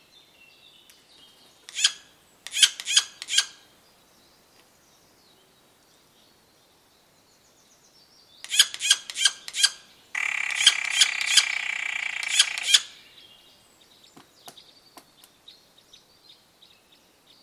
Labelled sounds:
Spotted Nutcracker (Nucifraga caryocatactes)
- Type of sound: call